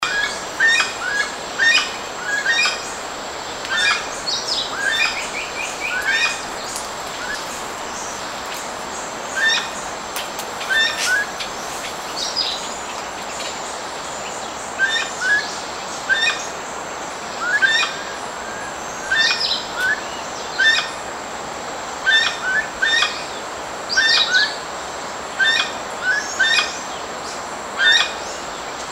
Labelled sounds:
Grey-headed Chachalaca (Ortalis cinereiceps)
- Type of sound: call
- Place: La Tirimbina Lodge, Costa Rica
- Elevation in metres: 150
- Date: 2012-07-11
- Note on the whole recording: Two birds calling from the edge of the forest next to the river